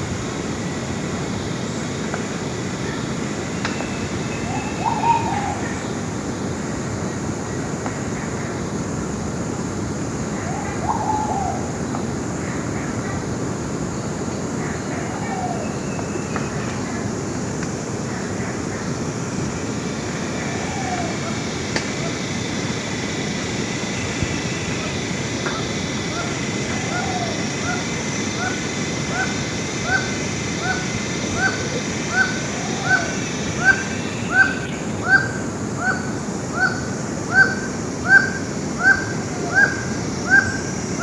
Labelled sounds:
Chestnut-tipped Toucanet (Aulacorhynchus derbianus)
- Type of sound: song